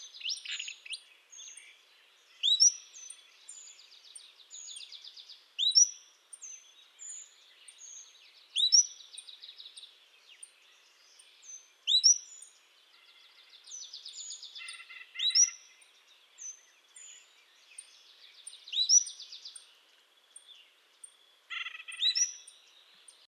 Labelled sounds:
Cordilleran Flycatcher (Empidonax occidentalis)
- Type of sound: call